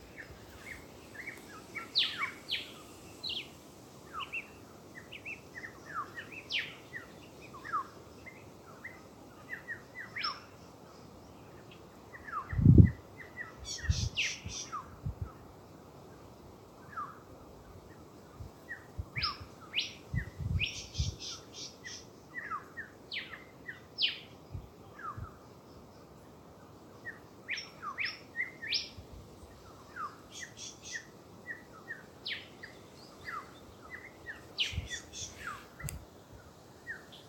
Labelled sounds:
Mangrove Golden Whistler (Pachycephala melanura)
- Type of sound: dawn song
- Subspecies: robusta
- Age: adult
- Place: Nightcliff, Darwin Municipality, Northern Territory, Australia
- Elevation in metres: 10
- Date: 2022-02-27 06:25
- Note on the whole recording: singing from landward edge of mangroves